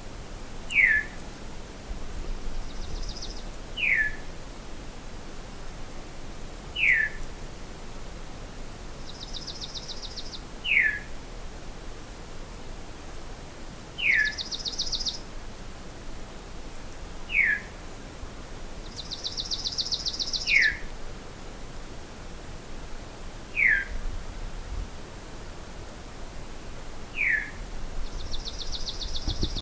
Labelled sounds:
Veery (Catharus fuscescens)
- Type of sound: call